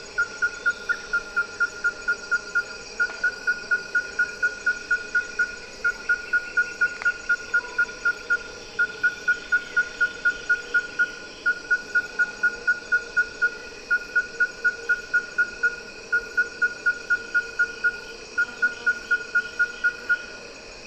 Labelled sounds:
Yellow-throated Tinkerbird (Pogoniulus subsulphureus)
- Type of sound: song
- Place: Bobiri Butterfly Reserve, Ghana
- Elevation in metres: 220
- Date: 2018-02-12 09:00